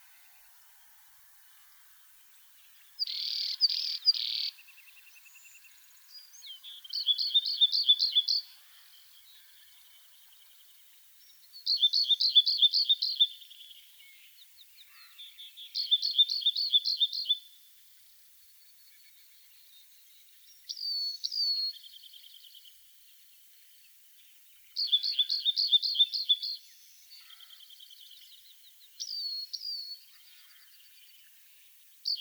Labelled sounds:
Rock Wren (Salpinctes obsoletus)
- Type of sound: song